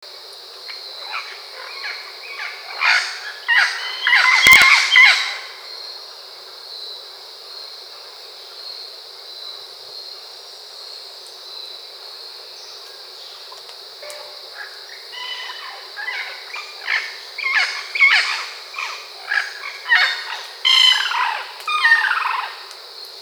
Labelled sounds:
Orange-winged Amazon (Amazona amazonica)
- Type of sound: call
- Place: Prado, Bahia, Brazil
- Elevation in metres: 60
- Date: 2020-09-21 06:30
- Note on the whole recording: FCF 02886